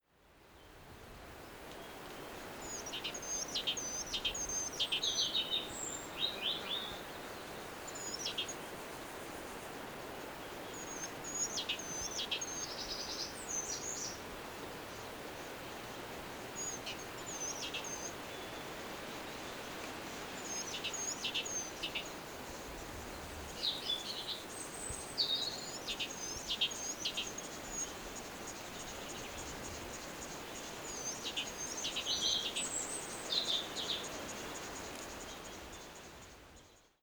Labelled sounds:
Great Tit (Parus major)
- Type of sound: song, subsong
- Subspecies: excelsus
- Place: Ain Soltane, Ghardimaou, Gouvernorat de Jendouba, Tunisia
- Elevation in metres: 1000
- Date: 2015-05-15 09:30